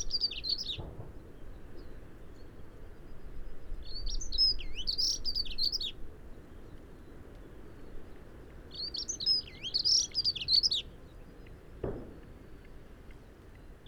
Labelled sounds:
Dunnock (Prunella modularis)
- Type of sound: song